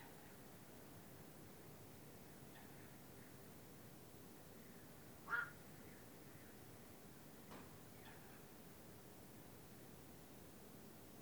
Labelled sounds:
Black-crowned Night Heron (Nycticorax nycticorax)
- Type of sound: flight call
- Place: Arnhem, Arnhem, Gelderland, Netherlands
- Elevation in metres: 10
- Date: 2017-06-19 03:41